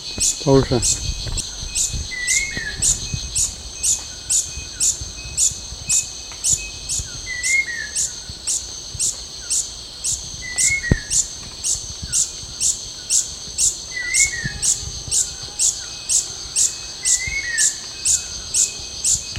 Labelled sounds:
Long-billed Hermit (Phaethornis longirostris)
- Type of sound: song